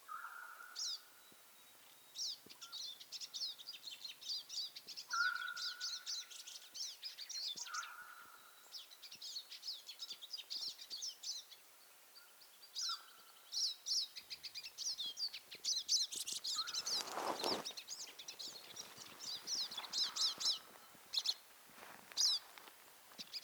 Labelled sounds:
Pine Siskin (Spinus pinus)